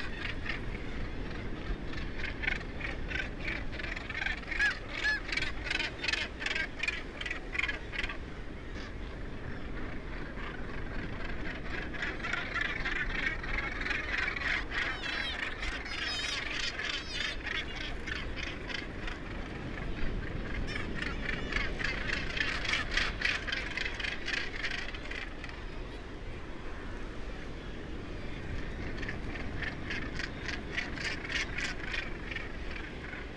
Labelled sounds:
Northern Gannet (Morus bassanus)